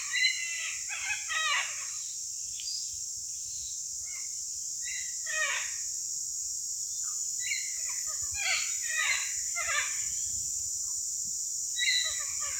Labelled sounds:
Little Corella (Cacatua sanguinea)
- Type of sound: call
- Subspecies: sanguinea
- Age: adult
- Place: Fogg Dam, Litchfield Municipality, Northern Territory, Australia
- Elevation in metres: 10
- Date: 2023-11-18 09:01
- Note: apart from usual wailing calls also an uncommon high-pitched ringing note (3-5 kHz), heard at beginning, just before 0:05, at 0:075, 0:12, for example